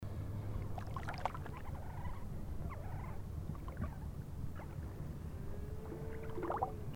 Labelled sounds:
Giant Coot (Fulica gigantea)
- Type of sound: song
- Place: Laguna de Huancar, Abra Pampa, Jujuy, Argentina
- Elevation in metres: 3500
- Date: 2012-02-12 15:00